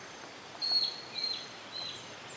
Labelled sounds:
Rufous Casiornis (Casiornis rufus)
- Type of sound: song
- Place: Belo Vale, Minas Gerais, Brazil
- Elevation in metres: 800
- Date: 2013-04-26 08:00